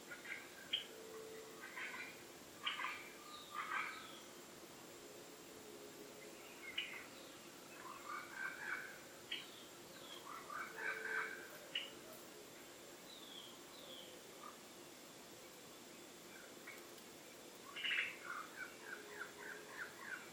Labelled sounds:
Rusty-fronted Tody-Flycatcher (Poecilotriccus latirostris)